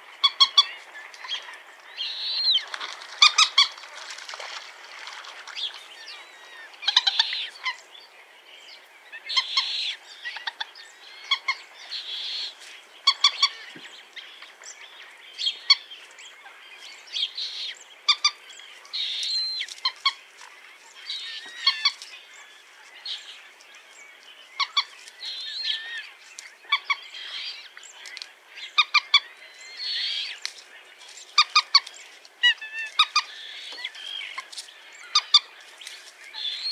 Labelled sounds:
Common Moorhen (Gallinula chloropus)